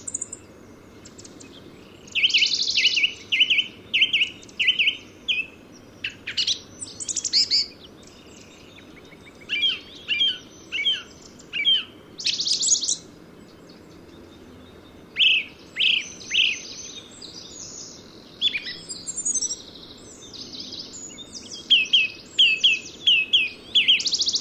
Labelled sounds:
Song Thrush (Turdus philomelos)
- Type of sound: song